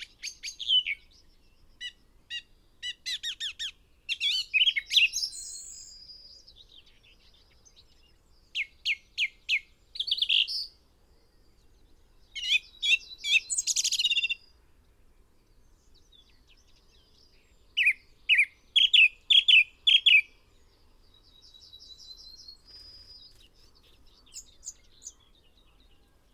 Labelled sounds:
Song Thrush (Turdus philomelos)
- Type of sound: song